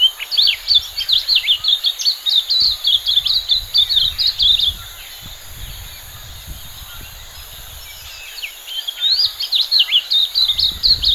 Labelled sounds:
Silvereye (Zosterops lateralis)
- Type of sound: song